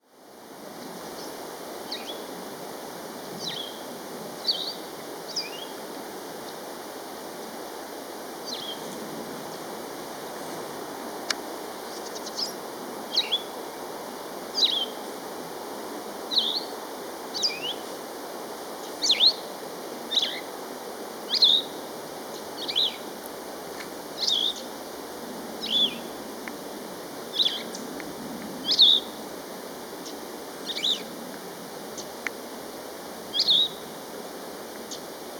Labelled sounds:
Cassin's Vireo (Vireo cassinii)
- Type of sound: call, song
- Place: Calliope Crossing, Sisters, Deschutes County, Oregon, United States
- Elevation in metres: 950
- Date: 2019-05-20 11:05